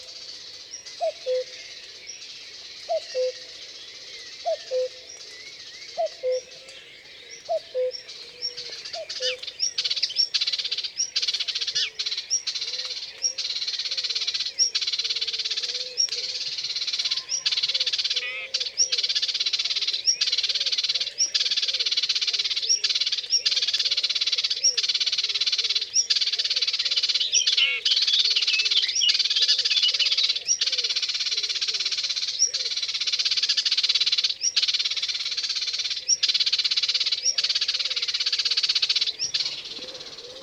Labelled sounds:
Melodious Warbler (Hippolais polyglotta)